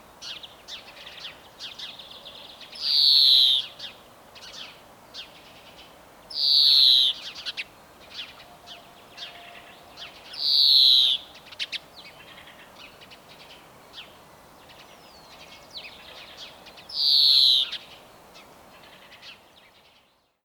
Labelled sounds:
European Greenfinch (Chloris chloris)
- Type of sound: song